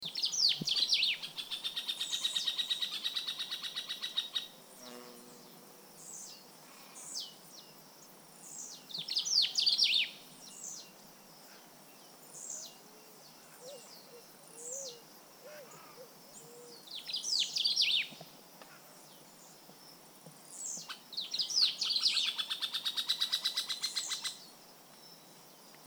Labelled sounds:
Little Woodpecker (Veniliornis passerinus)
- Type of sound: song
- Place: Três Lagoas, Mato Grosso do Sul, Brazil
- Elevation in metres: 320
- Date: 2013-03-21 07:00